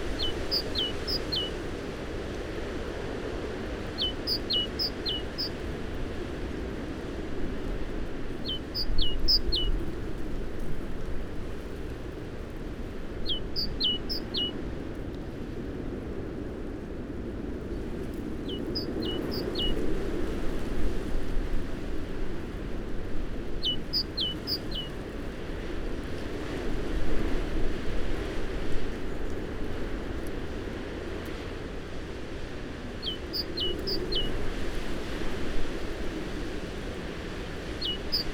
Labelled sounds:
Great Tit (Parus major)
- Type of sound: call